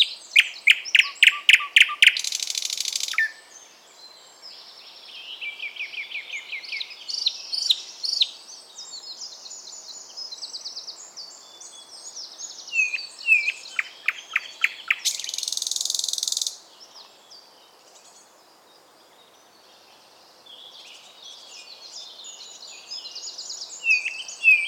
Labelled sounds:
Thrush Nightingale (Luscinia luscinia)
- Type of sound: song